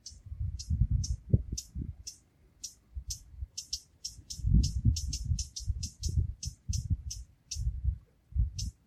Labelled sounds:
Eurasian Blackcap (Sylvia atricapilla)
- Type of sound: call
- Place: Camporosso (near Ventimiglia), Provincia di Imperia, Liguria, Italy
- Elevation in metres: 10
- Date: 2020-12-09 08:37